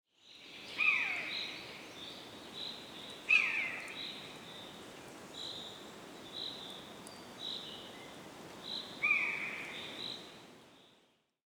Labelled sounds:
Common Buzzard (Buteo buteo)
- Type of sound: flight call
- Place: Il'nytsya, Irshavs'kyi district, Zakarpattia Oblast, Ukraine
- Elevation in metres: 900
- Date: 2023-05-06 18:10